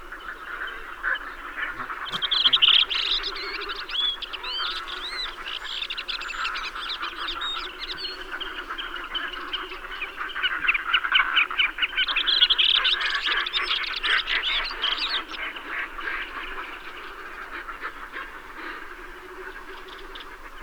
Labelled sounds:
Redwing (Turdus iliacus)